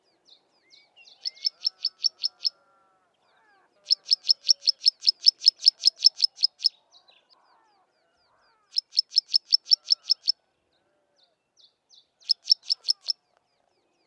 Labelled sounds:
Karoo Prinia (Prinia maculosa)
- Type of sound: call
- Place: Aberdeen Plain (near Noagashoogte), Western District, Eastern Cape, South Africa
- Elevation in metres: 500
- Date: 2022-07-10 11:00